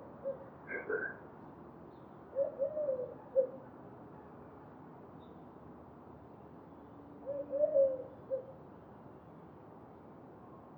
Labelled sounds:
Eurasian Collared Dove (Streptopelia decaocto)
- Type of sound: song